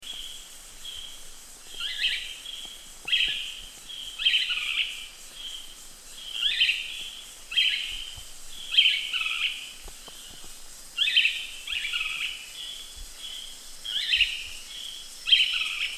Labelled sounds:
Boat-billed Flycatcher (Megarynchus pitangua)
- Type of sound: song
- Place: Monte Alegre, Telêmaco Borba, Paraná, Brazil
- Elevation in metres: 850
- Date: 2012-03-27 05:00
- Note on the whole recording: FNJV 29452 - Casa da Floresta